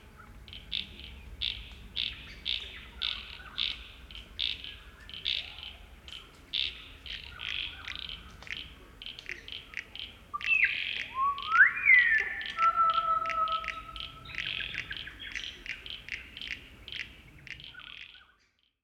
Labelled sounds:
Pied Currawong (Strepera graculina)
- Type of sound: song